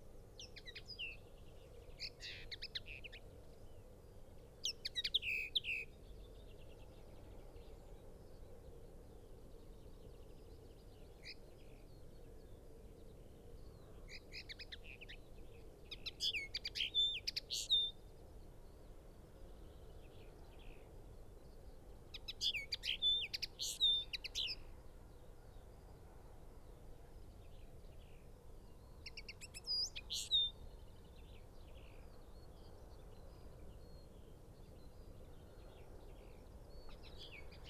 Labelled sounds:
Common Linnet (Linaria cannabina)
- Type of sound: song